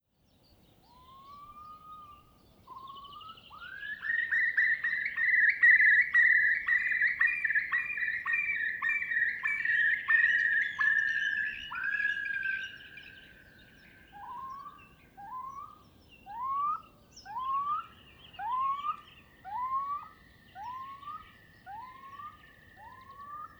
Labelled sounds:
Eurasian Curlew (Numenius arquata)
- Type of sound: song
- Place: Vithatten, Skellefteå, Västerbottens län, Sweden
- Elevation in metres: 320
- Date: 2019-05-20 04:30